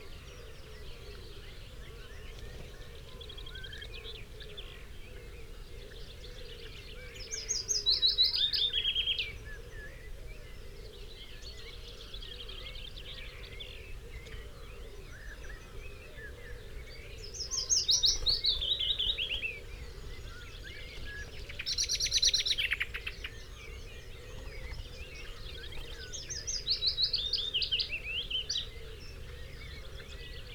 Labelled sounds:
Willow Warbler (Phylloscopus trochilus)
- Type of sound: song